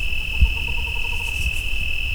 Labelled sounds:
Western Screech Owl (Megascops kennicottii)
- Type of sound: song
- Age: adult
- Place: Tambobiche, Loreto Municipality, Baja California Sur, Mexico
- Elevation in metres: 0
- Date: 2023-04-15 21:30